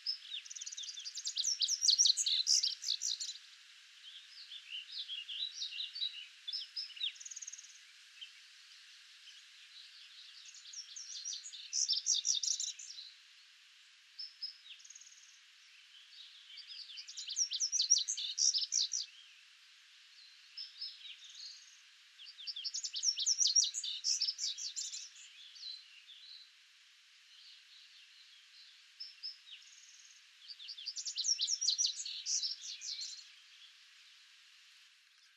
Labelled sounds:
Lazuli Bunting (Passerina amoena)
- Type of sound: song